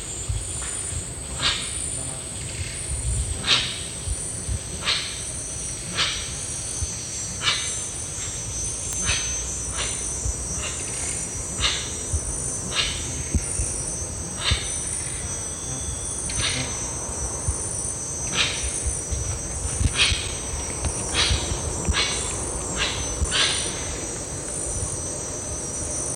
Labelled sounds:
Grey-winged Trumpeter (Psophia crepitans)
- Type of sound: call